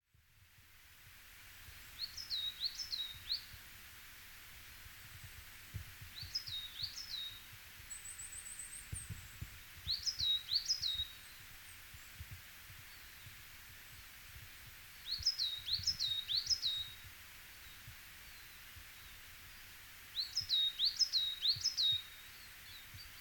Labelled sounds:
Coal Tit (Periparus ater)
- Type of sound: song
- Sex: male
- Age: adult
- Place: Arrondissement de Bonneville (near Cordon), Haute-Savoie, Auvergne-Rhône-Alpes, France
- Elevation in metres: 900
- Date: 2024-03-12 11:00